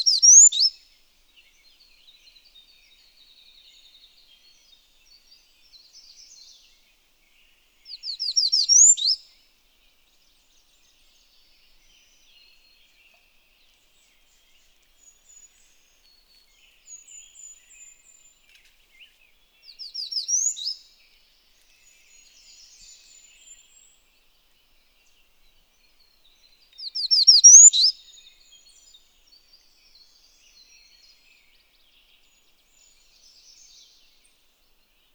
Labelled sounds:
American Redstart (Setophaga ruticilla)
- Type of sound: song